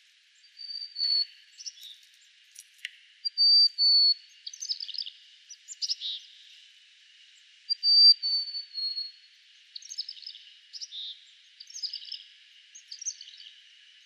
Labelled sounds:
Mountain Chickadee (Poecile gambeli)